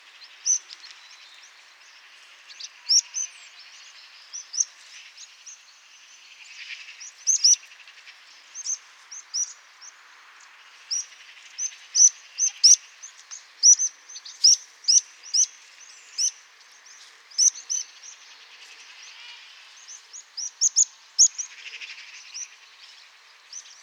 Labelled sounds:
Water Pipit (Anthus spinoletta)
- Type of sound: flight call
- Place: Gif-sur-Yvette, Essonne, Île-de-France, France
- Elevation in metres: 70
- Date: 2019-12-29 08:00